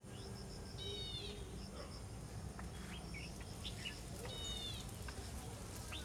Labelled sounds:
Yellow-bellied Prinia (Prinia flaviventris)
- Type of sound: call
- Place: Meishehe Fengxiang Wetland Park, Haikou, Hainan, China
- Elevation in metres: 10
- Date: 2022-09-17 09:23